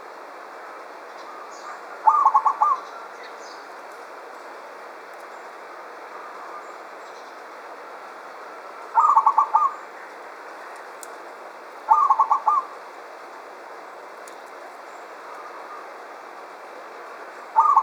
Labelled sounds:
Zebra Dove (Geopelia striata)
- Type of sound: song